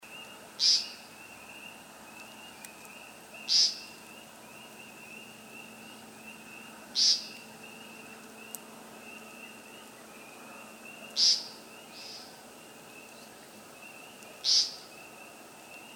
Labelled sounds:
American Woodcock (Scolopax minor)
- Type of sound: song
- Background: Spring Peepers (frogs)
- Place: Lansing (near Ithaca), Tompkins County, New York, United States
- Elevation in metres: 340
- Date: 2015-04-25 20:30
- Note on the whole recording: The bird was calling form about 10 feet from a marshy shrubby spot near backside of Ithaca airport. There was a second bird, which called once during the recording, which was some distance away. Later it flew out to the displaying spot and became very quiet till we left after about 10 minutes or so